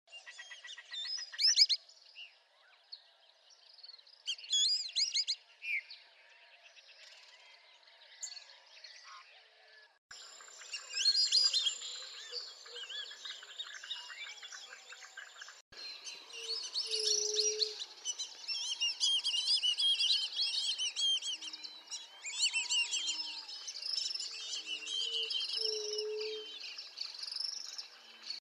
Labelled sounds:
Black-bellied Whistling Duck (Dendrocygna autumnalis)
- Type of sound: call
- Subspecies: fulgens
- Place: Los Hornos, Cajeme, Sonora, Mexico
- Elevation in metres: 50
- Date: 2019-04-30 05:18
- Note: calls in flight; interval altered at 0:10, after which a different individual in flight; interval shortened at 0:15, after which seven in flight